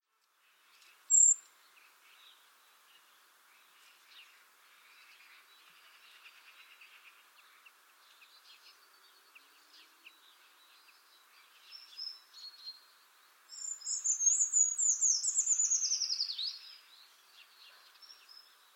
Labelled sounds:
Eurasian Treecreeper (Certhia familiaris)
- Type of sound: call, song
- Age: adult
- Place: Hägendorf, Olten, Solothurn, Switzerland
- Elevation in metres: 500
- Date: 2022-03-11 13:00